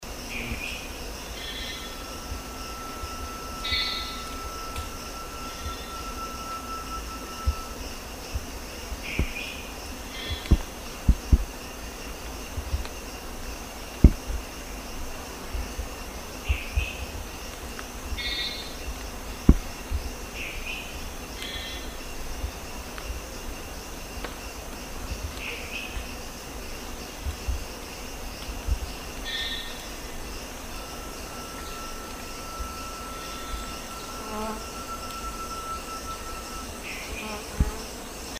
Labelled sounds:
Brazilian Tinamou (Crypturellus strigulosus)
- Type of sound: canto
- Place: Zona Rural, Parecis-RO, Rondônia, Brazil
- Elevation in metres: 325
- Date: 2013-11-27 14:30
- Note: habitat:Transição (amaz./cerr.); recorder:Sony; microphone:Sennheiser ME-066; volume setting:automático; weather:Ensolarado